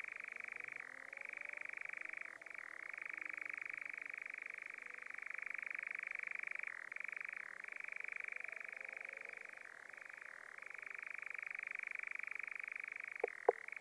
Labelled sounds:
European Nightjar (Caprimulgus europaeus)
- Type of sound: song